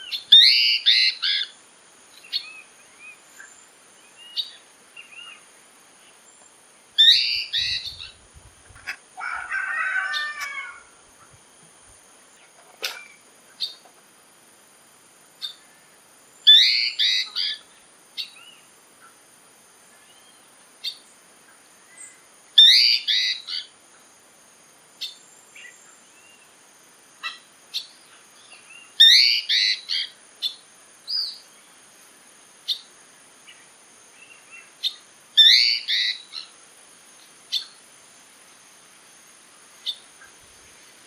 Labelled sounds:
Lesser Kiskadee (Philohydor lictor)
- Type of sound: song